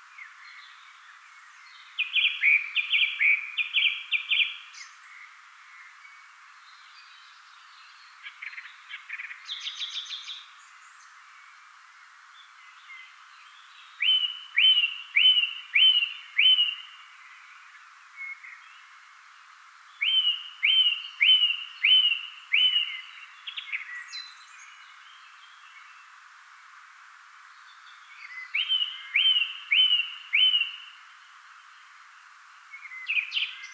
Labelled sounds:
Song Thrush (Turdus philomelos)
- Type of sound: song